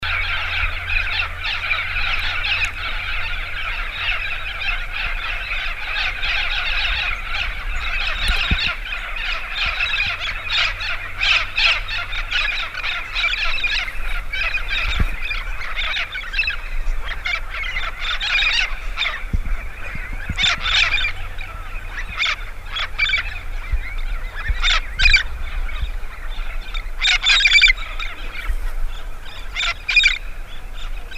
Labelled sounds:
Red-spectacled Amazon (Amazona pretrei)
- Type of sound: flight call
- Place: Rodovia (Highway) SC-439, km 21, Urupema, Santa Catarina, Brazil
- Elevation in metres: 1290
- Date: 2007-06-30 09:30
- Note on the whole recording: Flocks of hundreds in the background, two flocks flying over me (47 and 99 individuals). Number of birds reach over thousands in this wintering area